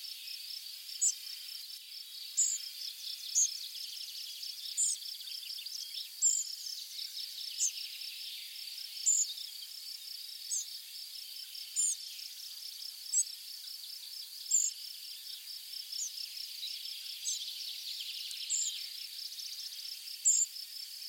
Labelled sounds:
Spotted Flycatcher (Muscicapa striata)